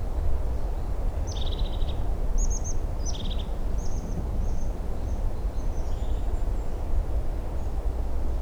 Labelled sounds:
European Crested Tit (Lophophanes cristatus)
- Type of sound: call, song
- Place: WANNE Eglise (near Trois-Ponts), Liège, Région Wallonne, Belgium
- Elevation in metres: 480
- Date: 2023-02-15 11:00